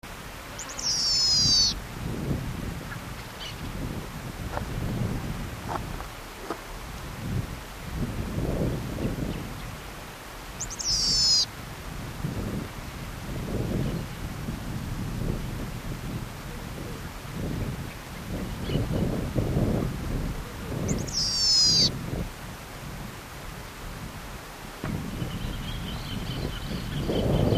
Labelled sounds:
Yellowish Pipit (Anthus lutescens)
- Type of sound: song
- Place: General location in Beni Department, Bolivia
- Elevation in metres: 125
- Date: 1999-07-24
- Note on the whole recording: First short songs from the ground, then two longer songs up in the air, followed by calls